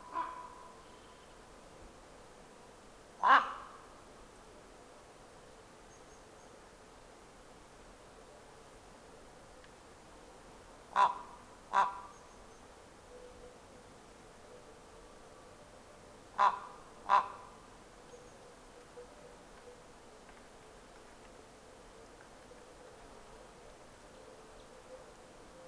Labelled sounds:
Northern Raven (Corvus corax)
- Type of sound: call